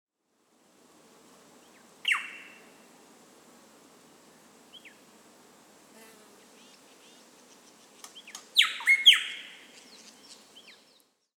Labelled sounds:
Grey Shrikethrush (Colluricincla harmonica)
- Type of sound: call, song
- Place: Lune River, Huon Valley Council, Tasmania, Australia
- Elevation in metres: 50
- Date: 2020-11-19 16:00